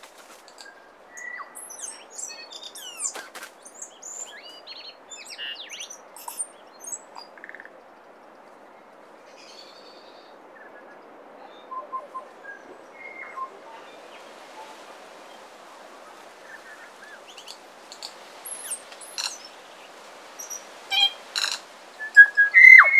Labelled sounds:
Tui (Prosthemadera novaeseelandiae)
- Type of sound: song